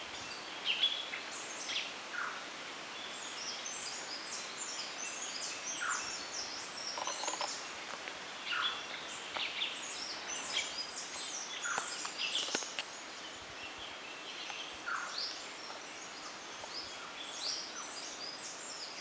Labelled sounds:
Malabar Trogon (Harpactes fasciatus)
- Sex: male
- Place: Khandas, Raigad, Maharashtra, India
- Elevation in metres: 150
- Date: 2013-12-12 13:00
- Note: Bird was wagging tail while calling